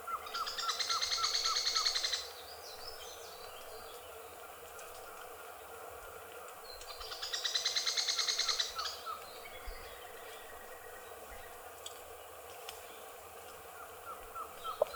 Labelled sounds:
Buff-browed Foliage-gleaner (Syndactyla rufosuperciliata)
- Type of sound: song